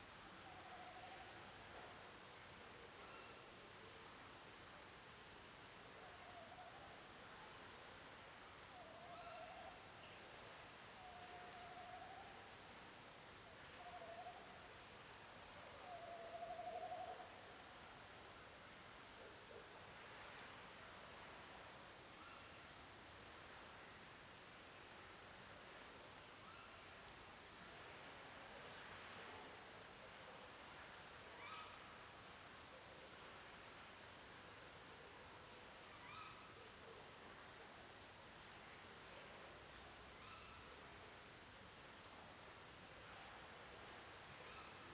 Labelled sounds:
Tawny Owl (Strix aluco)